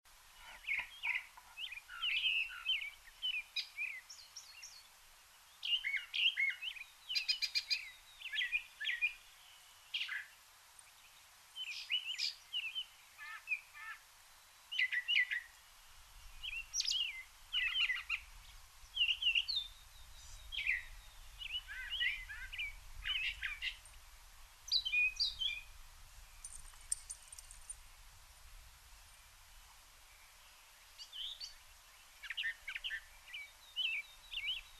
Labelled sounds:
Brown Thrasher (Toxostoma rufum)
- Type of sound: song
- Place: Riviera Rd, backyard, United States
- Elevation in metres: 320
- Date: 2015-04-24 09:00